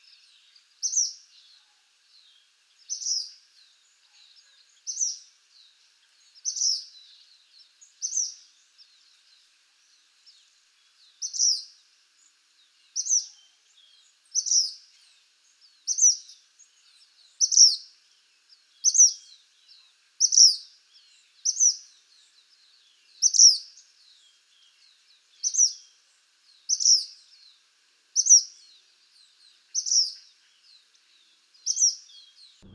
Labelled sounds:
Black Phoebe (Sayornis nigricans)
- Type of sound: song
- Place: Sierra Morelos, Toluca, Estado de México, Mexico
- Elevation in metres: 2700
- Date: 2022-10-06 08:39